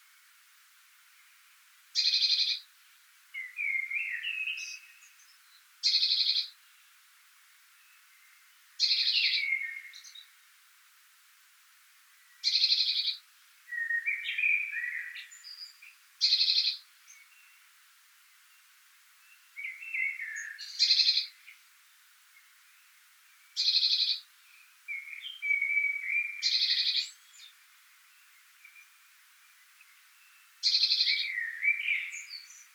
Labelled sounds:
Eurasian Blue Tit (Cyanistes caeruleus)